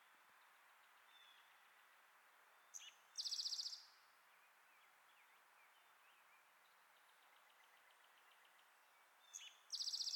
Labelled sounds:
Eastern Towhee (Pipilo erythrophthalmus)
- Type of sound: song